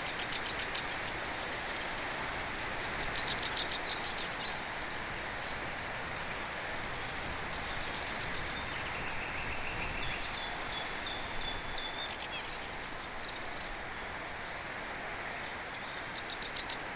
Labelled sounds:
Sardinian Warbler (Curruca melanocephala)